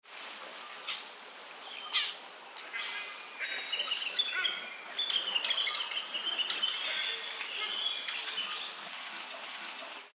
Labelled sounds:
Yellow-crested Woodpecker (Chloropicus xantholophus)
- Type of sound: call
- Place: Budongo Forest, Uganda
- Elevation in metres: 1100
- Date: 2015-03-14 09:20